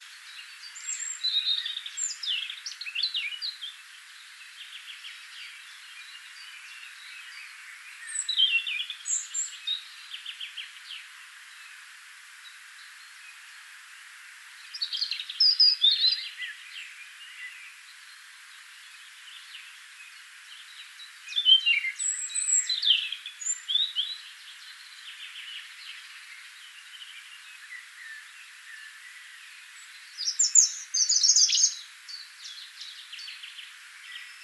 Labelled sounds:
European Robin (Erithacus rubecula)
- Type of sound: song
- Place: Augsburg, Stadtwald, near Lech km: 49, 6, Germany
- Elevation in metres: 500
- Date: 2014-06-18 08:00